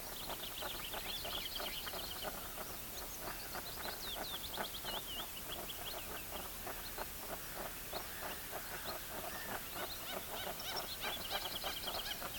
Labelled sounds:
Red-breasted Merganser (Mergus serrator)
- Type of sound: call